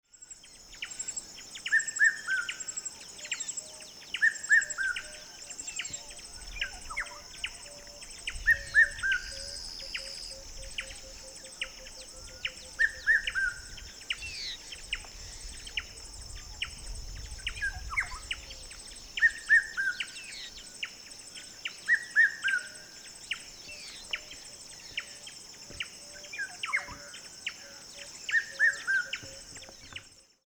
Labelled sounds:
Red-chested Cuckoo (Cuculus solitarius)
- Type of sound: song
- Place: West of Arero, Borana zone, Ethiopia
- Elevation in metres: 1100
- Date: 2013-05-02 15:00
- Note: recorded on a stereo mic